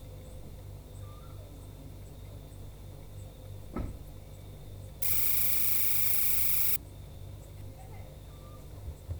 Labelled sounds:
Ferdinand's Bush-cricket (Rhacocleis ferdinandi)
- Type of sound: calling song
- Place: Aitolia-Akarnania (Central Greece), near Plakoti (21° 9' E, 39° 0' N), coll. K.-G. Heller, M. Heller, M. Volleth, location: loc_HEL03021, Greece
- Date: 2003-08-07